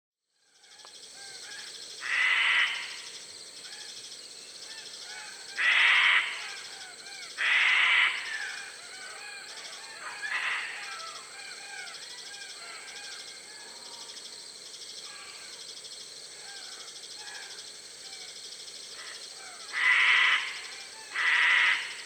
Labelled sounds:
Sulphur-crested Cockatoo (Cacatua galerita)
- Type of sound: call
- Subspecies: galerita
- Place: Euluma Creek Rd, Mareeba Shire, Queensland, Australia
- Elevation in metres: 400
- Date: 2020-01-15 17:30